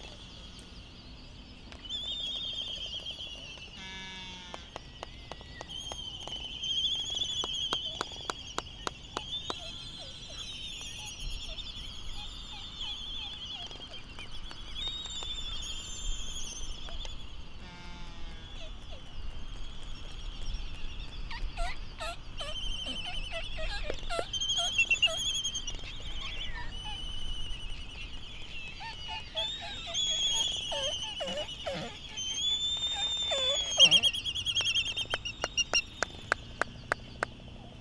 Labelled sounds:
Laysan Albatross (Phoebastria immutabilis)
- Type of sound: call